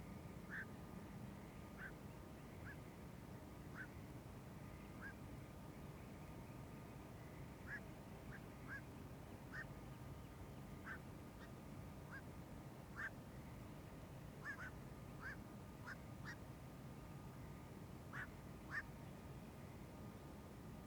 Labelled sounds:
Black-crowned Night Heron (Nycticorax nycticorax)